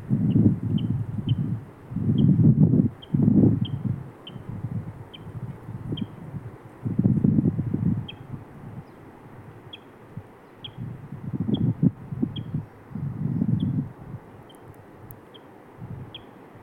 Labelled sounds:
Water Rail (Rallus aquaticus)
- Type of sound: call